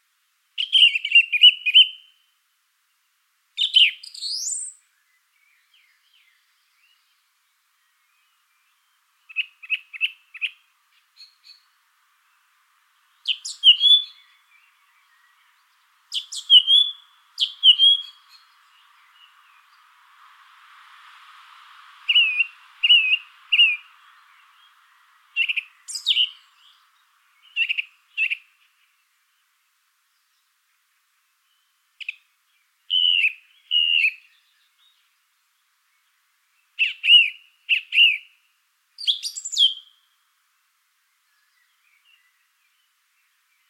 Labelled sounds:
Song Thrush (Turdus philomelos)
- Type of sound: song